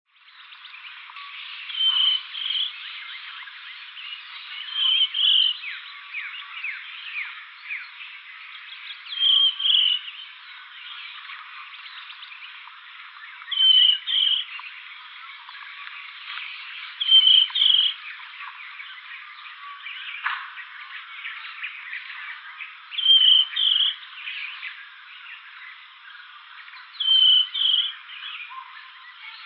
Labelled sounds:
Grey Tit-Flycatcher (Myioparus plumbeus)
- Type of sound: song
- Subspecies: orientalis
- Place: Ol Doinyo Sabuk National Park, Machakos, Kenya
- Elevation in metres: 1440
- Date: 2015-10-24 09:30
- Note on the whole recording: Pair with nest in cavity in acacia. Male singing while female brought nest material